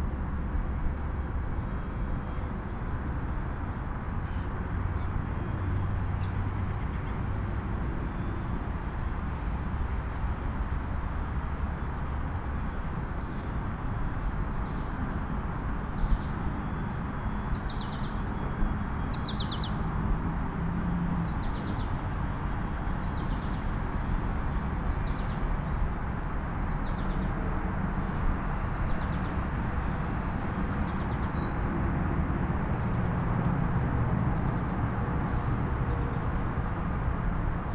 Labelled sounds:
Anaxipha exigua
- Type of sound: calling song